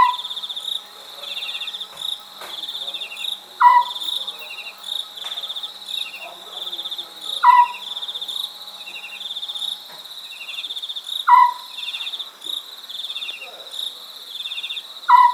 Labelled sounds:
African Scops Owl (Otus senegalensis)
- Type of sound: song